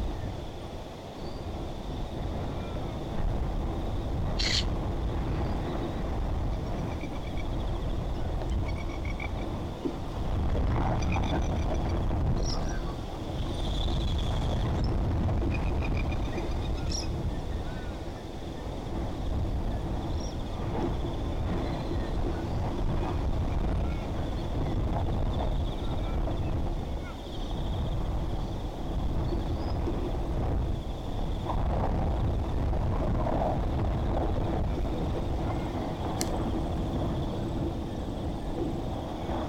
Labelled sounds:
Yellow-billed Spoonbill (Platalea flavipes)